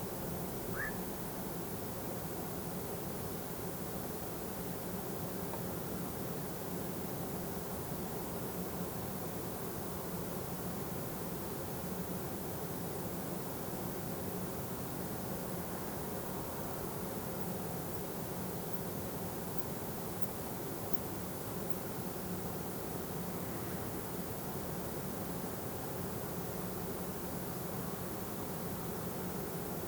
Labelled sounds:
Black-crowned Night Heron (Nycticorax nycticorax)
- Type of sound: nocturnal flight call